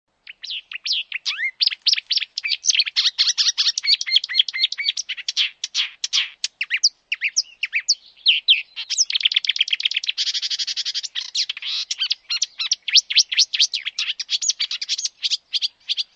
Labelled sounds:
Marsh Warbler (Acrocephalus palustris)
- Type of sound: mimicry/imitation, song
- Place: Gottby, Åland, Finland
- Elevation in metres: 0
- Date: 2015-06-26 05:30
- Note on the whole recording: African birds being mimicked: Blue-cheeked Bee-eater 16:38.796, Boran Cisticola 20:45.211, Pale prinia 08:23.332, Southern Puffback 18:12.171. European birds being mimicked: Barn Swallow 16:23.176, Common Blackbird 08:04.650, Common Chaffinch 10:54.386, Common House Martin 04:02.171, Common Linnet 20:19.032, Common Magpie 15:17.730, Common Whitethroat 18:36.644, Eurasian Blue Tit 22:00.396, European Bee-eater 14:40.370, European Goldfinch 04:27.238, European Greenfinch 16:33.932, Great Spotted Woodpecker 04:33.469, Great Tit 17:00.308, Northern Wheatear 22:21.712, Thrush Nightingale 13:11.706, White Wagtail 10:37.727, Willow Warbler 11:37.478, Yellow Wagtail 21:35.828, Yellowhammer 13:35.713. Recurring not yet identified sounds: Common rosefinch like 08:41.256, Hihihi 19:12.525, Kvääh 04:17.033, Rri-te 11:21.991, Rrui2 22:27.901, Rrui3 01:47.193, Rruu 20:53.901, Tjiu 15:49.981, Tu-i1 21:33.184, Tvätt 1 21:37.592, Tvätt 2 02:11.402, Unknown Cisticola 13:43.544, Äh-ä 08:12.788. All identifications are tentative, so any input on misidentifications or on bird species not yet identified is most appreciated! An Audacity file with identifications as labels in three tracks, in Swedish, Latin and English can be downloaded by clicking here SNR ≤59dB